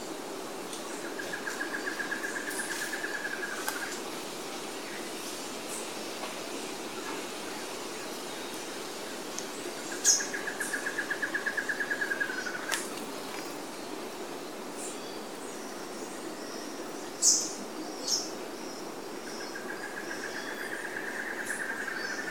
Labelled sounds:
Chestnut-capped Warbler (Basileuterus delattrii)
- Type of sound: call